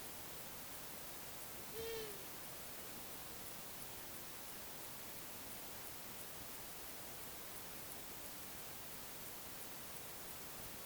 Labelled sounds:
Long-eared Owl (Asio otus)